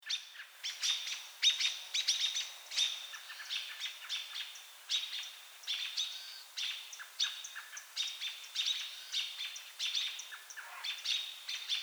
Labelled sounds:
American Robin (Turdus migratorius)
- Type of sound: alarm call
- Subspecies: propinquus
- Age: adult
- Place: Barfoot Park, Chiricahua Mountains, Cochise County, Arizona, United States
- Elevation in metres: 2500
- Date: 2022-07-31 19:25
- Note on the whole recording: alarm calls from multiple birds (at least four) upset by the presence of a silent Great Horned Owl moving through the woodland at dusk